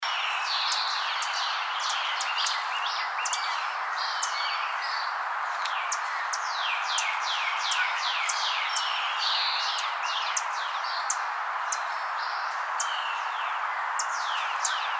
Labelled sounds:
Calliope Hummingbird (Selasphorus calliope)
- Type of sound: call
- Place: Baton Rouge, East B. R. Parish, LA, United States
- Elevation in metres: 10
- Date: 2012-01-27 08:00
- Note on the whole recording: Natural calls from a bird (probably the same one as in XC93092, but now showing some red feathers in gorget, suggesting that it is a first-year male) foraging at feeder., then retreating up into top of nearby deciduous tree (wing whirr audible)